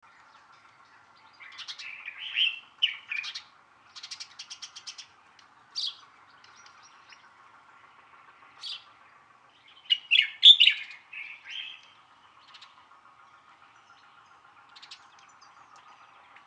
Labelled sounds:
Common Bulbul (Pycnonotus barbatus)
- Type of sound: song
- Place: Oued Massa, Morocco
- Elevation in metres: 20
- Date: 2000-03-02 17:30